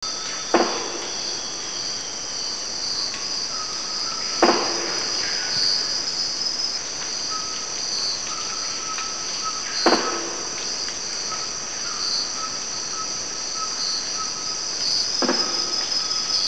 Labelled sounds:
Red-necked Woodpecker (Campephilus rubricollis)
- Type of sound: drumming
- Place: Chullajchaqui logging camp - near Tahuamanu (Madre de Dios), Peru
- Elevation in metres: 375
- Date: 2008-07-17 08:00